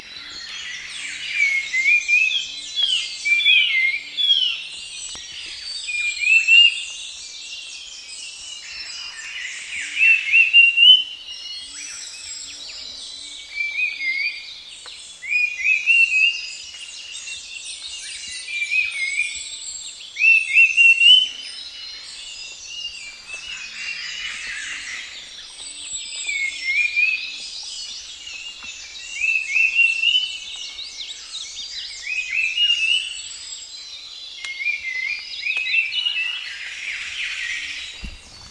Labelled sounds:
Sulawesi Babbler (Pellorneum celebense)
- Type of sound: song
- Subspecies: rufofuscum
- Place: Lore Lindu National Park, Sulawesi, Indonesia
- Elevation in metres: 1900
- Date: 2013-09-29 09:00